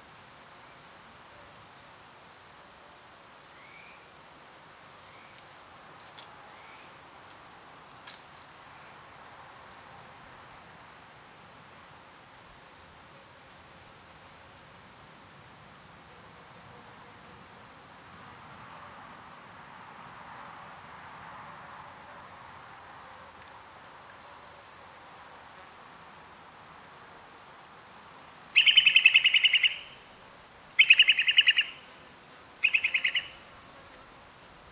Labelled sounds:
Iberian Green Woodpecker (Picus sharpei)